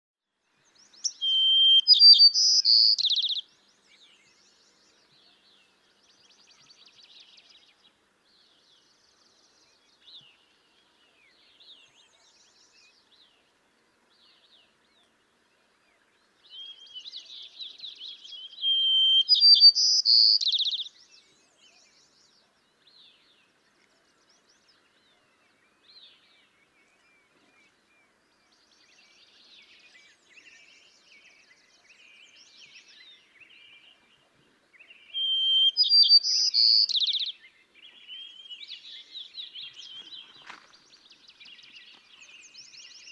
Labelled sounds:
White-crowned Sparrow (Zonotrichia leucophrys)
- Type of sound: song
- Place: Nome, Nome, Alaska, United States
- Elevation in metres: 10
- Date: 2016-06-01 05:30